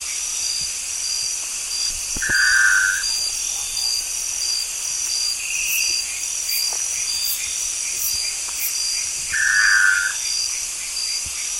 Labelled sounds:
Blyth's Frogmouth (Batrachostomus affinis)
- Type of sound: call, song
- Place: Tabin Wildlife Preserve, Lahad Datu, Sabah, Malaysia
- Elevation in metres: 280
- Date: 2013-08-24 20:30
- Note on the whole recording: Filtered for bug noise, this is several recordings pasted together from about 40 minutes of observation. We couldn't find it the first night as a Tawny Fish Owl was sitting in the same tree so I don't think it was moving at all, just calling. But this recording is from the second night where we found a pair in the same tree